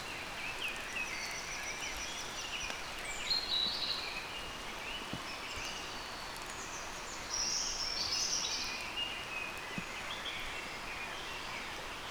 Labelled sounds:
European Robin (Erithacus rubecula)
- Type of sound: song
- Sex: male
- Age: adult
- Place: Bratislava, Bratislava III, Bratislava Region, Slovakia
- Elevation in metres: 300
- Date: 2023-06-05 19:30
- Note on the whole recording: a mixed spruce-beech forest, rain, cloudy, no wind, + 16 degrees Celsius